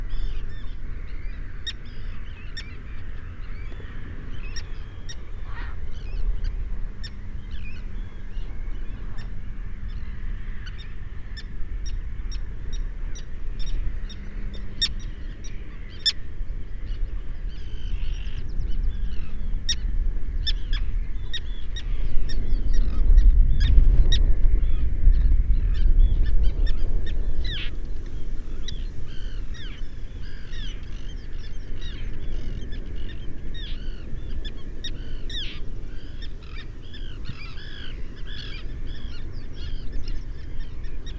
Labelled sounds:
Common Tern (Sterna hirundo)
- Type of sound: call, kip
- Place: Ireland (near Tacumshane), Wexford, County Wexford, Ireland
- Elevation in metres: 0
- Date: 2021-05-25 13:00